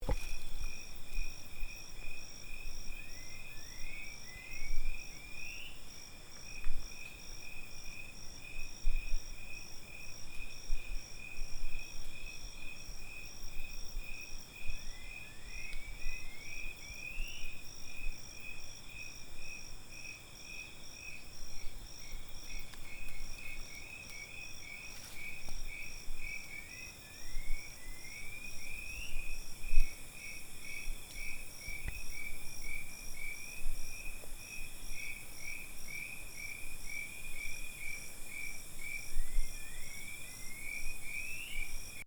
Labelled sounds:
Fraser's Rufous Thrush (Stizorhina fraseri)
- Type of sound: song
- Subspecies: fraseri
- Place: Acampamento de Hormigas, Equatorial Guinea
- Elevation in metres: 800
- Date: 2016-01-23 09:30
- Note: Same individual as XC303027. Singing in response to whistling. eBird checklist